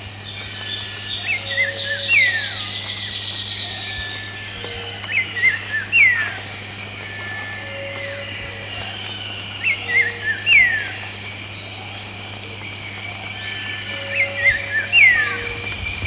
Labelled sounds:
Slate-colored Grosbeak (Saltator grossus)
- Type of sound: song
- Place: Cocha Cashu Biological Station, Manu National Park, Peru
- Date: 2001-09-28 05:55
- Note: series of four songs. Habitat: Evergreen lowland forest, Flood plain forest. Ref: CC11B388